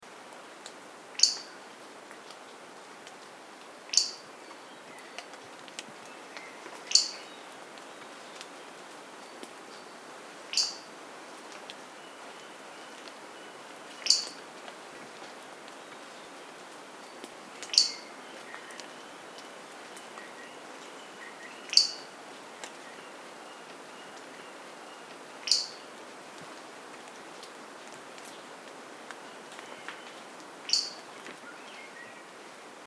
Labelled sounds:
Lesser Melampitta (Melampitta lugubris)
- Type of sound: call
- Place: Papua Barat, nr top of Baliem Valley, Lake Habbema trek, Indonesia
- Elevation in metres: 3300
- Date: 2013-07-22 07:45
- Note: in response to playback of XC167177, so probably that individual